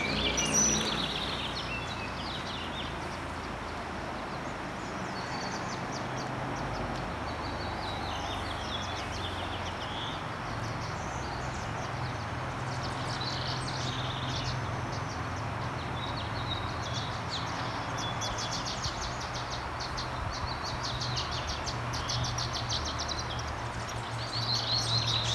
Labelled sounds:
Canyon Wren (Catherpes mexicanus)
- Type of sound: song